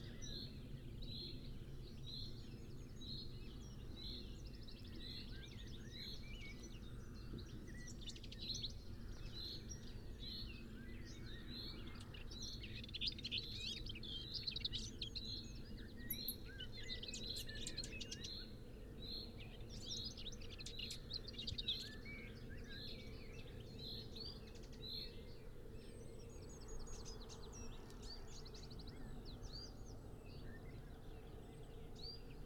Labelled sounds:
Lesser Whitethroat (Curruca curruca)
- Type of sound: song